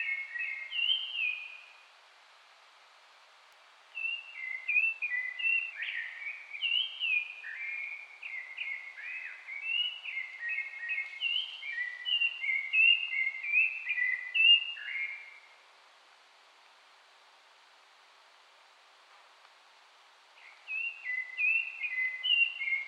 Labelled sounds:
Rufous-bellied Thrush (Turdus rufiventris)
- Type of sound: song